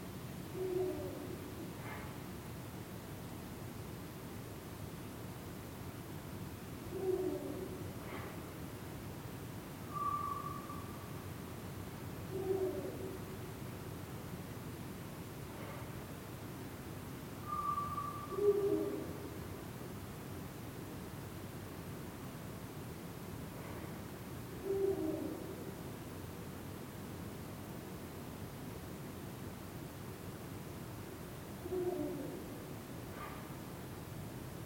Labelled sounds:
Eurasian Eagle-Owl (Bubo bubo)